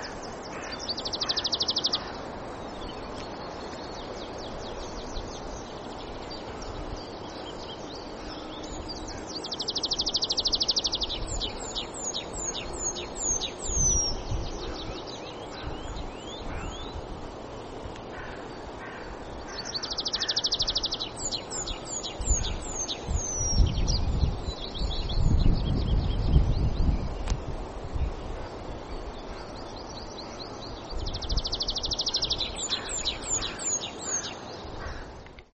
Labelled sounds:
Tree Pipit (Anthus trivialis)
- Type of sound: song